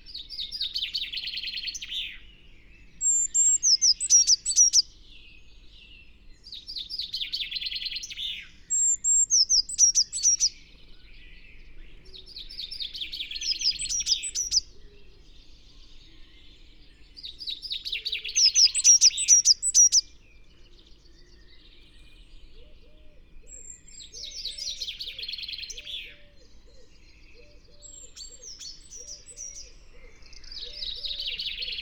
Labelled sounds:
Eurasian Blue Tit (Cyanistes caeruleus)
- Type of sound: call